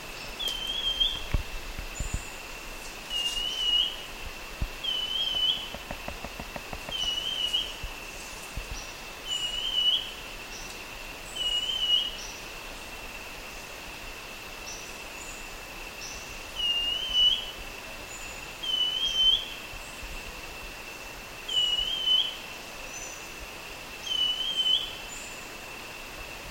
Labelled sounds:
Speckled Mourner (Laniocera rufescens)
- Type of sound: song
- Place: El Molejón, PN Saslaya, BOSAWAS, Nicaragua
- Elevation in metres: 400
- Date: 2015-04-24 12:30
- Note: Recording not modified. Primary forest, bird singing in middle level and upper understory. At first I just heard the vocalization and saw the bird later